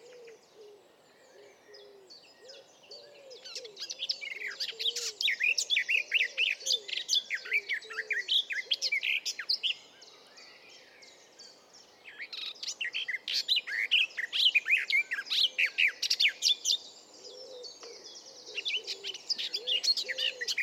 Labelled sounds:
Garden Warbler (Sylvia borin)
- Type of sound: song